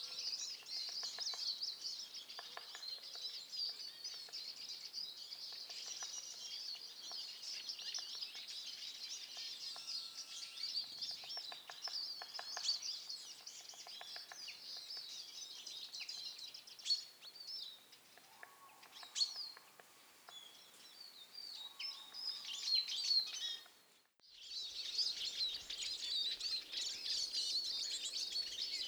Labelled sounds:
Eurasian Siskin (Spinus spinus)